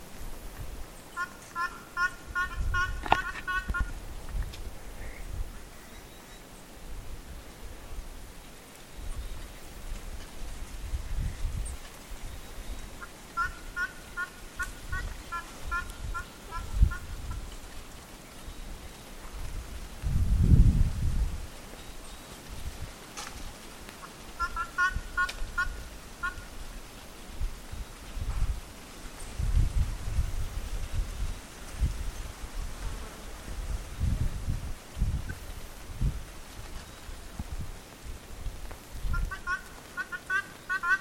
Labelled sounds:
Sharp-tailed Ibis (Cercibis oxycerca)
- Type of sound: song
- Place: Wichabai Ranch, Guyana
- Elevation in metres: 110
- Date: 2019-10-11 09:00